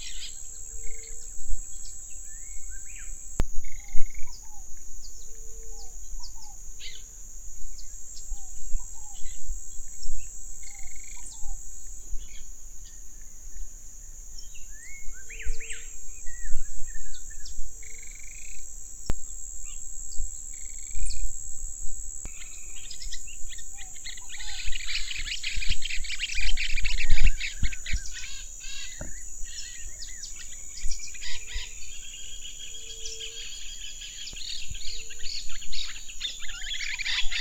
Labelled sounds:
Yellow Tyrannulet (Capsiempis flaveola)
- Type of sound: song